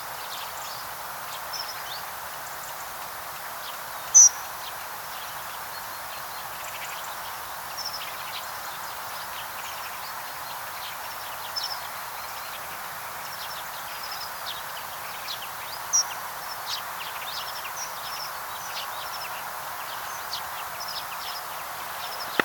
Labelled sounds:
Dunnock (Prunella modularis)